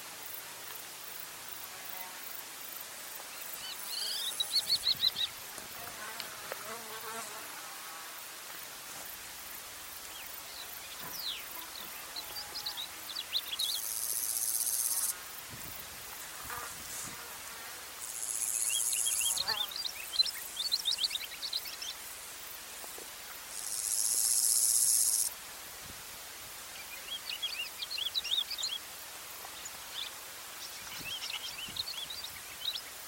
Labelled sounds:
Thekla's Lark (Galerida theklae)
- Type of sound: song